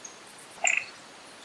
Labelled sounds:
Ochre-faced Tody-Flycatcher (Poecilotriccus plumbeiceps)
- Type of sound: call
- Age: adult
- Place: Estrada Ribeirão do Tigre, Rio dos Cedros, Santa Catarina, Brazil
- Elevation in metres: 650
- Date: 2022-05-14 7:43